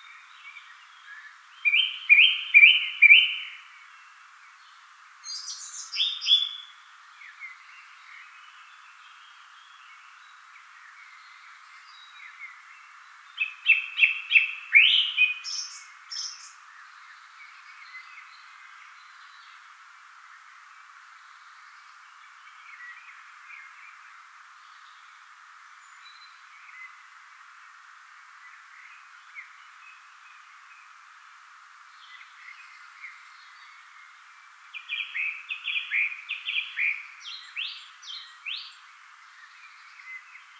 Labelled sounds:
Song Thrush (Turdus philomelos)
- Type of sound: song